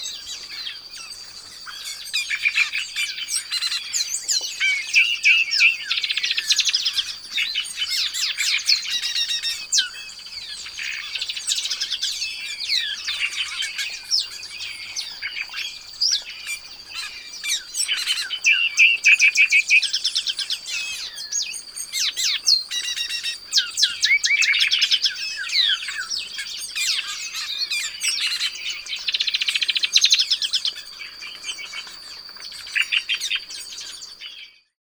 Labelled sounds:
Black-and-white Seedeater (Sporophila luctuosa)
- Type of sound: song